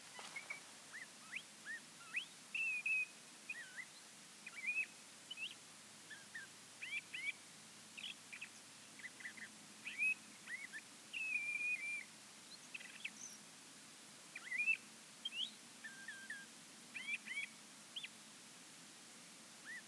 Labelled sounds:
LeConte's Thrasher (Toxostoma lecontei)
- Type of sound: song
- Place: Mule Mountains, Riverside County, California, United States
- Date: 2012-09-12